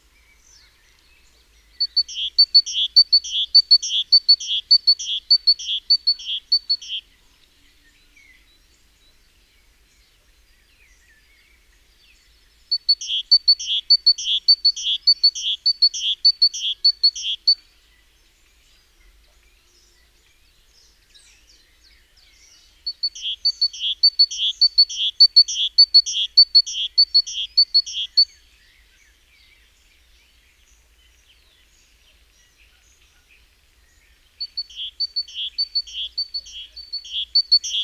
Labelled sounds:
Great Tit (Parus major)
- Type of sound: song